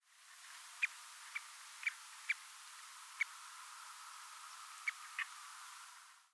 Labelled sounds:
Diademed Sandpiper-Plover (Phegornis mitchellii)
- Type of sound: alarm call
- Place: PN Lauca-Las Cuevas, XV Region, Chile
- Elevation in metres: 4500
- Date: 2016-08-05 14:00
- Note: The bird started to sing different calls walking on the ground. Another bird responds in the same way